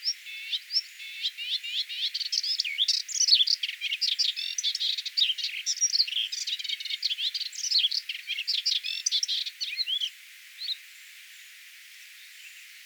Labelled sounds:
Melodious Warbler (Hippolais polyglotta)